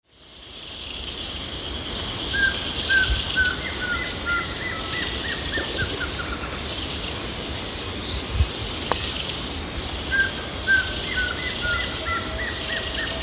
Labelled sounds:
White-streaked Antvireo (Dysithamnus leucostictus)
- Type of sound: song
- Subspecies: leucostictus
- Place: Morona-Santiago: w-slope Cord. de Cutucú, Ecuador
- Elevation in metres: 1700
- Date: 2002-08-21 06:05